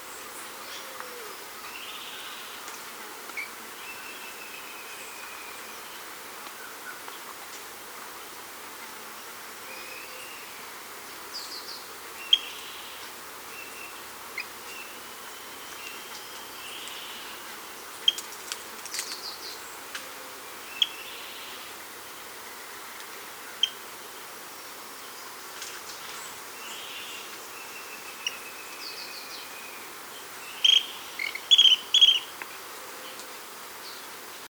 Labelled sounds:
Hangnest Tody-Tyrant (Hemitriccus nidipendulus)
- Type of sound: call